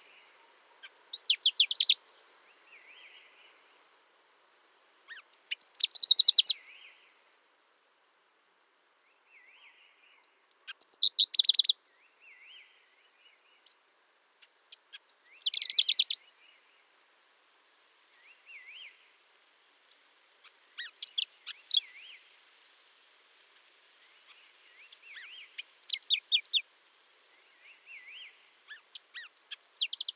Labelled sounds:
Yellow-streaked Warbler (Phylloscopus armandii)
- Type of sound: song